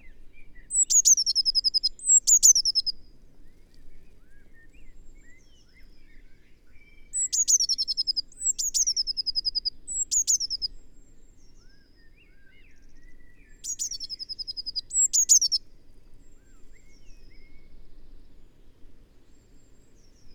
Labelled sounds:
Eurasian Blue Tit (Cyanistes caeruleus)
- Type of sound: call